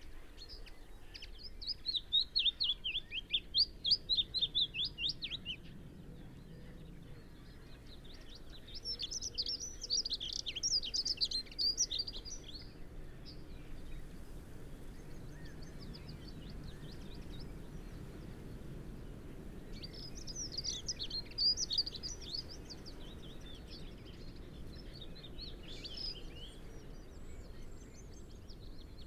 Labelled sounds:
Willow Warbler (Phylloscopus trochilus)
- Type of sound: song